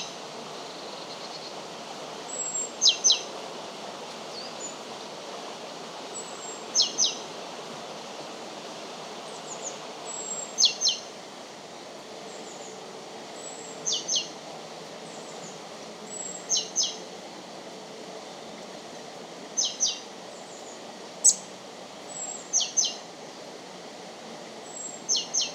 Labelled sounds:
Great Tit (Parus major)
- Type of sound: song